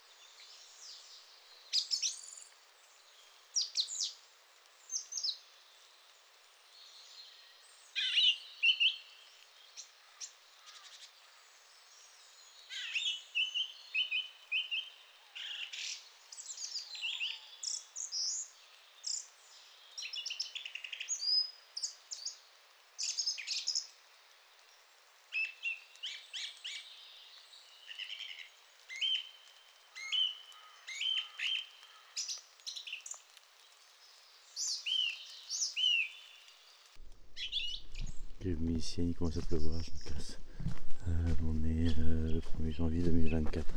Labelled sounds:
Song Thrush (Turdus philomelos)
- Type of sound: song